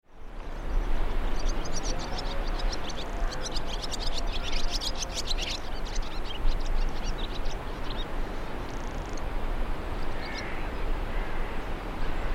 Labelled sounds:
Barn Swallow (Hirundo rustica)
- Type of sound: call, flight call, song
- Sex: female, male
- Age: adult
- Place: A Telleira, Brión, A Coruña, Galicia, Spain
- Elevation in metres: 30
- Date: 2021-03-20 10:00
- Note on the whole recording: A group of 20 birds flying over a meadow in a sunny and windy morning